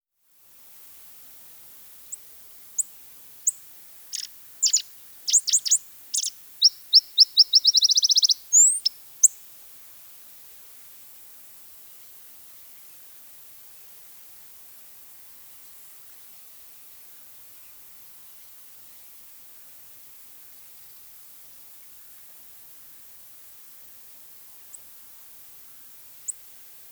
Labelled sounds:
Botteri's Sparrow (Peucaea botterii)
- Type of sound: song
- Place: W Brown Bear Canyon Rd, Pima County, Arizona, United States
- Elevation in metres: 1100
- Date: 2022-05-07 06:29